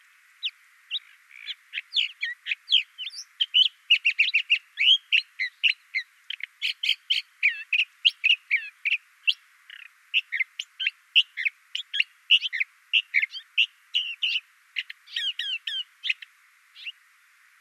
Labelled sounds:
California Thrasher (Toxostoma redivivum)
- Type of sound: song
- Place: Solana Beach, San Diego County, California, United States
- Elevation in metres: 10
- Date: 2015-03-16 15:30